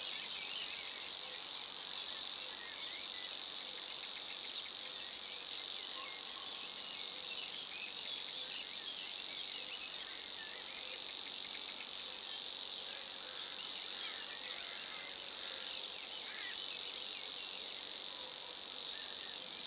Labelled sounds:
Savi's Warbler (Locustella luscinioides)